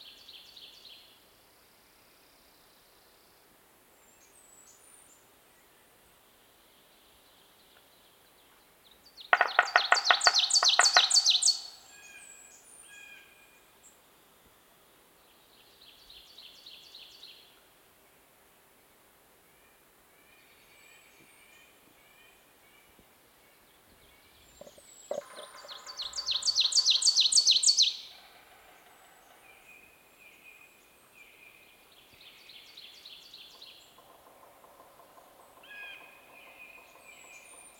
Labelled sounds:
Ovenbird (Seiurus aurocapilla)
- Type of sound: song